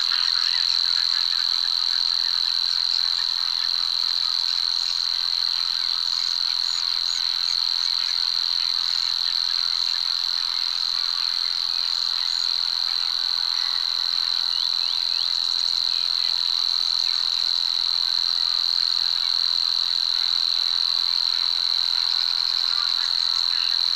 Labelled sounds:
Savi's Warbler (Locustella luscinioides)
- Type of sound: song